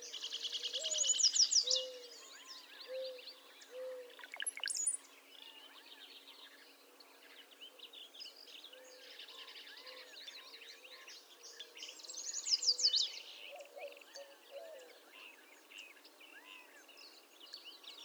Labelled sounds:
Brown-headed Cowbird (Molothrus ater)